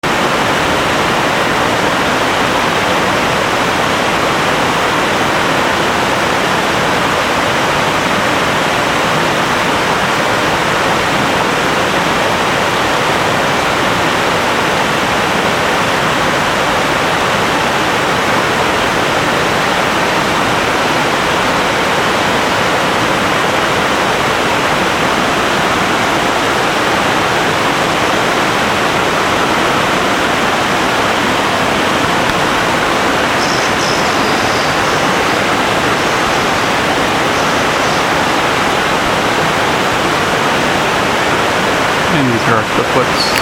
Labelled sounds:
Tahiti Swiftlet (Aerodramus leucophaeus)
- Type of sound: call
- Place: Pomarea Preserve, Tahiti, French Polynesia, France
- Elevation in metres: 200
- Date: 2011-02-15 11:00
- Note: towards end. This is one of the rare colonies left. in a a beautiful narrow canyon with a noisy stream